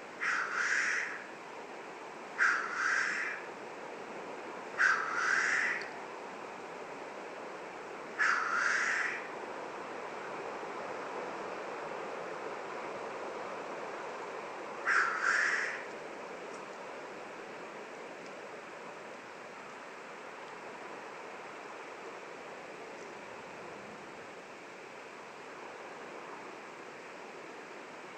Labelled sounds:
Black Grouse (Lyrurus tetrix)
- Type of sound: song